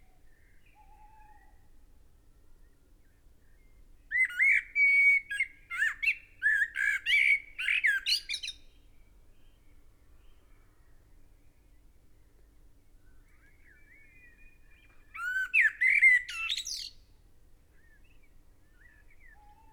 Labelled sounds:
Common Blackbird (Turdus merula)
- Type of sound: song